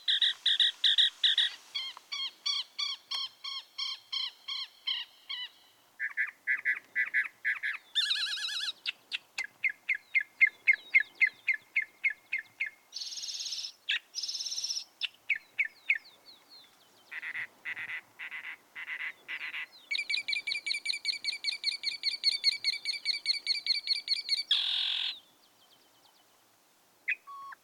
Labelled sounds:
Patagonian Mockingbird (Mimus patagonicus)
- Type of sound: song